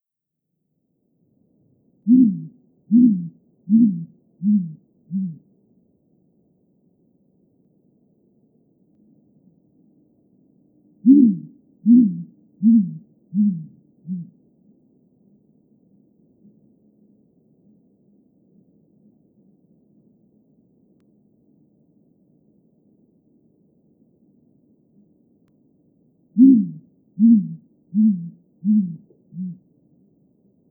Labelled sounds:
Great Grey Owl (Strix nebulosa)
- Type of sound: song
- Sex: male
- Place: Vindeln, Vindeln Municipality, Västerbottens län, Sweden
- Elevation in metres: 170
- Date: 2021-05-24 14:00
- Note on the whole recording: Unattended multiday bioacoustic monitoring with concealed microphones. Locality pinned at commune center to protect actual site. Two type of calls; interval between calls shortened (90-120 s in real time). In this version, sounds above 500 Hz was removed by a low pass filter in order to enhance the owl's song